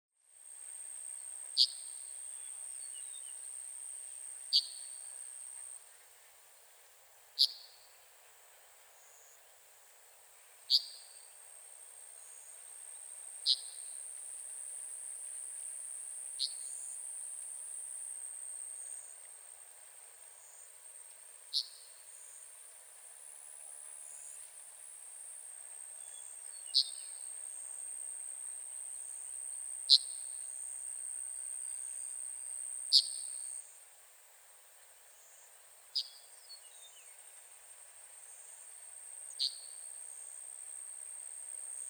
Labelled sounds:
Eastern Meadowlark (Sturnella magna)
- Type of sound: call
- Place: Joe Overstreet Rd, Lake Kissimmee, Osceola County, Florida, United States
- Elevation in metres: 20
- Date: 2012-07-20 10:19